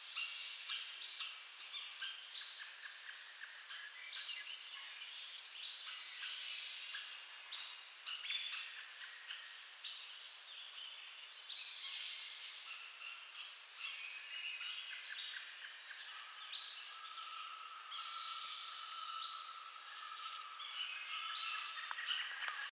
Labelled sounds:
Broad-winged Hawk (Buteo platypterus)
- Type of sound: call